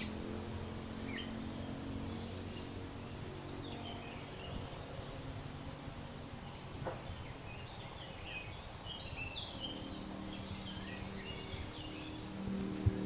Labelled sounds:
Eurasian Golden Oriole (Oriolus oriolus)